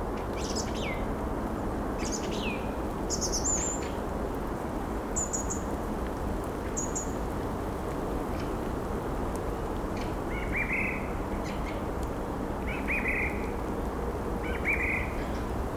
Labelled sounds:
Song Thrush (Turdus philomelos)